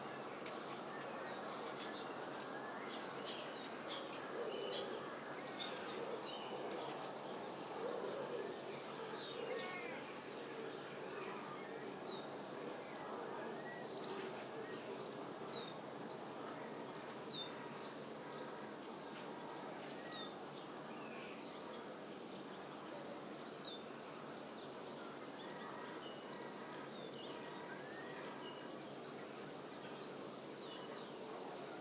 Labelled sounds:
Eurasian Siskin (Spinus spinus)
- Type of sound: call, flight call
- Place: Knott End-on-Sea, Fylde, Lancashire, England, United Kingdom
- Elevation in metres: 0
- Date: 2017-03-25 07:01